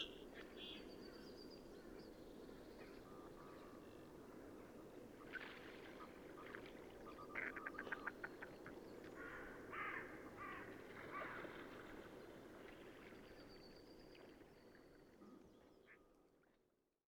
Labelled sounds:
Common Goldeneye (Bucephala clangula)